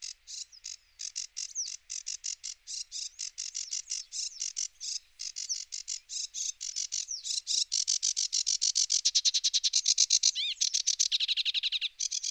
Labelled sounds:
Sedge Warbler (Acrocephalus schoenobaenus)
- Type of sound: song